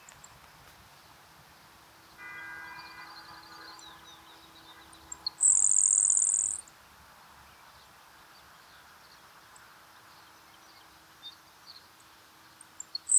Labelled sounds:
Grasshopper Sparrow (Ammodramus savannarum)
- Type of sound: song
- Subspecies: pratensis
- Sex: male
- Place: Archbald Pothole State Park, Archbald, Lackawanna County, Pennsylvania, United States
- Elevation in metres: 360
- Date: 2016-06-30 09:00
- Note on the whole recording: Singing in response to playback Recorded using Nokia Lumia 635 with Audio Recorder HiFi app; edited with Audacity: high-pass filter, noise removal, and volume amplification. Partly cloudy skies, light wind, 22°C